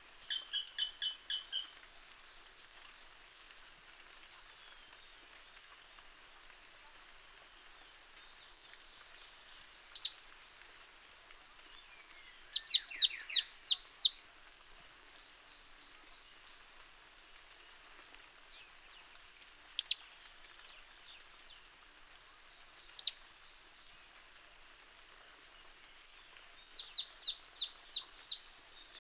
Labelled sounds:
Black-throated Antbird (Myrmophylax atrothorax)
- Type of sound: song